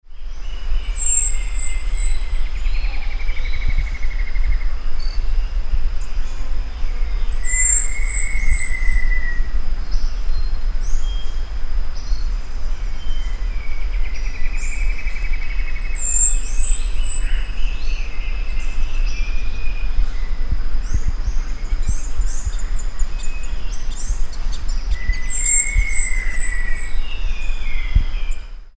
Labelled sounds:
Pectoral Sparrow (Arremon taciturnus)
- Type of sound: Song
- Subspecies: nigrirostris
- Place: Above Cirialo, Cusco, Peru
- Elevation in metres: 750
- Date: 2009-03-12 8:35